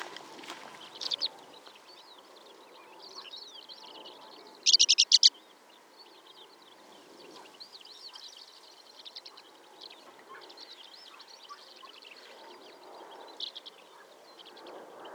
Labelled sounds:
Greater Short-toed Lark (Calandrella brachydactyla)
- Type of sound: flight call
- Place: Rivesaltes, Pyrénées-Orientales, Occitanie, France
- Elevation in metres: 50
- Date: 2018-05-19 17:00